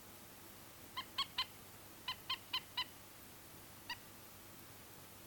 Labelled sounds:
Common Moorhen (Gallinula chloropus)
- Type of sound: nocturnal flight call
- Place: Great Britain (near Dunfermline), Fife, Scotland, United Kingdom
- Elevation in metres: 80
- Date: 2023-04-08 01:30